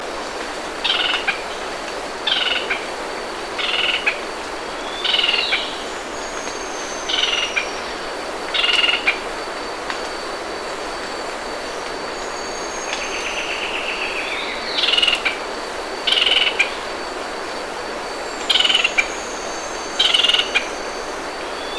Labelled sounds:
McConnell's Spinetail (Synallaxis macconnelli)
- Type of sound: song
- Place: Upper escalera, Bolivar, Venezuela
- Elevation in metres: 1000
- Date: 2002-08-01 06:30
- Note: ID certainty 100%. (Archiv. tape 157 side A track 17 seq. A)